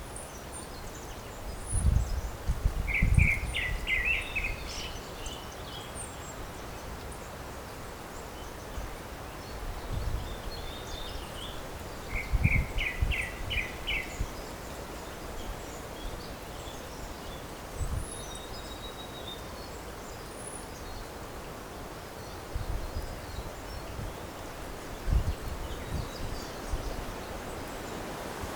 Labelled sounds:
Grey-backed Thrush (Turdus hortulorum)
- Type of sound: song